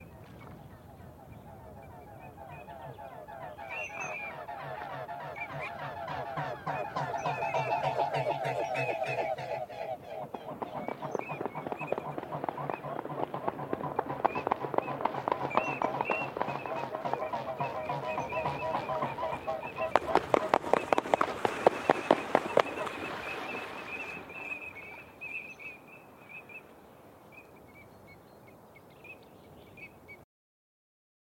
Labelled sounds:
Mute Swan (Cygnus olor)
- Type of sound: flight call
- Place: Northumberland, England, United Kingdom
- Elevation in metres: 190
- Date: 2008-02-17 07:30
- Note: wing sounds in flight